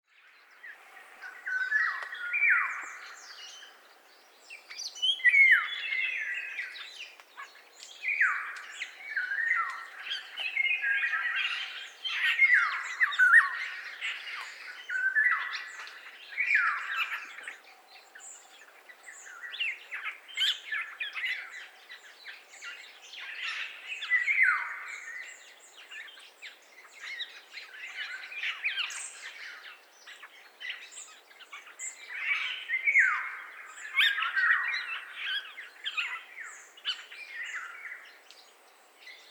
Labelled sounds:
Eurasian Golden Oriole (Oriolus oriolus)
- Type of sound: call, flight call, song, subsong
- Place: Działdowo, działdowski, warmińsko-mazurskie, Poland
- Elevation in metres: 150
- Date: 2016-07-30 18:00
- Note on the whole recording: About 25-30 birds (males, females, juveniles) in birch riparian forest. Probably 5 bird families